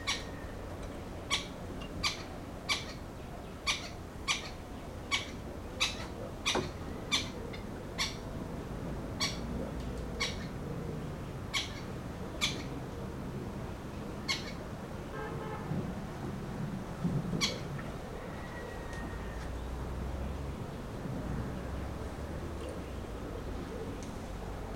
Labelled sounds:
Velasquez's Woodpecker (Melanerpes santacruzi)
- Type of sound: call